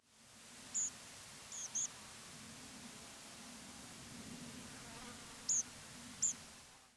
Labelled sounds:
Tree Pipit (Anthus trivialis)
- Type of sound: flight call
- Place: Trizac, Cantal, Auvergne-Rhône-Alpes, France
- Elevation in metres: 1300
- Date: 2017-08-28 13:20